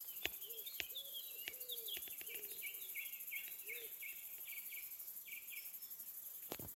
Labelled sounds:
Song Thrush (Turdus philomelos)
- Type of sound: song
- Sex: male
- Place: Alfaiates, Sabugal, Guarda, Portugal
- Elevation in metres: 800
- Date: 2020-06-29 11:00